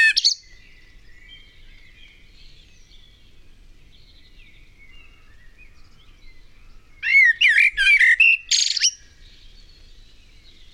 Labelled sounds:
Common Blackbird (Turdus merula)
- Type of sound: song